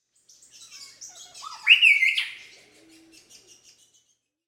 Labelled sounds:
Rufous Shrikethrush (Colluricincla rufogaster)
- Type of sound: song
- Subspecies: griseata
- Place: Daintree National Park (near Kimberley), Queensland, Australia
- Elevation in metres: 160
- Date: 2013-11-02 08:00